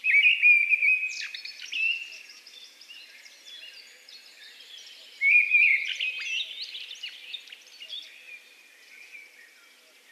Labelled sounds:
Mistle Thrush (Turdus viscivorus)
- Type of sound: song